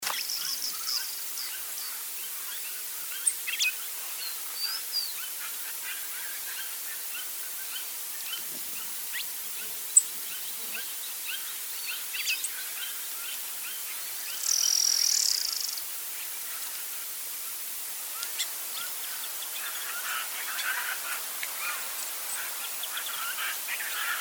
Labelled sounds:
Short-billed Canastero (Asthenes baeri)
- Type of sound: call, song
- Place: Agua Blanca, Santa Cruz, Bolivia
- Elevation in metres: 500
- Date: 2001-09-25 07:00
- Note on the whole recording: Natural vocalizations from a bird about 2m up in low-shrub chaco. Overcast and remarkably cool weather. Showed rufous crown, rufous throat patch, whitish underparts with rufous wash towards vent, long tail with rufous outermost rectrices (and tips on the next pair in?), back warm brown, wings had rufous wash towards remiges